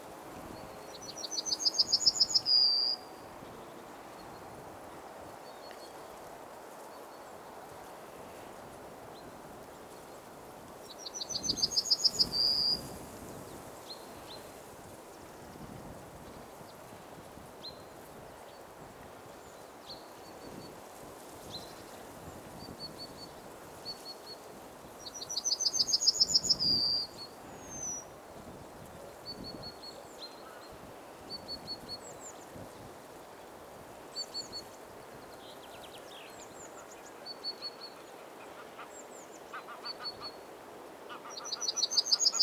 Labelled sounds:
Yellowhammer (Emberiza citrinella)
- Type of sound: song
- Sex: male
- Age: adult
- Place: Bratislava, Bratislava IV, Bratislava Region, Slovakia
- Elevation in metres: 140
- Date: 2024-03-01 09:00
- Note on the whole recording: the edge of the alluvial forest, +10 degrees Celsius, low wind, high-passed